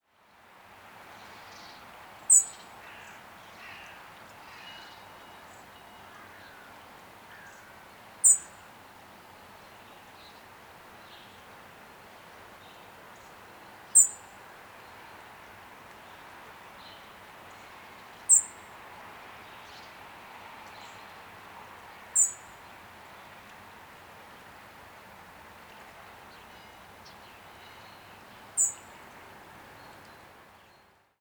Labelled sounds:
European Robin (Erithacus rubecula)
- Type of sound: call
- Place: Gemeinde Meiningen (near Meiningen), Feldkirch District, Vorarlberg, Austria
- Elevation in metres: 420
- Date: 2021-10-14 09:00